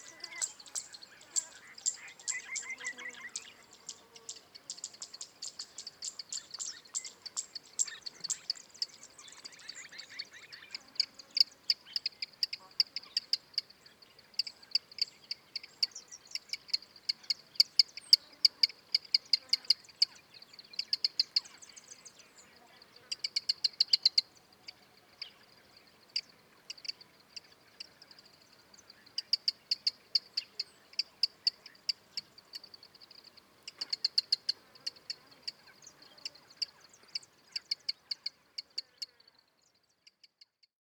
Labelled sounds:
Madagascar Cisticola (Cisticola cherina)
- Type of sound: alarm call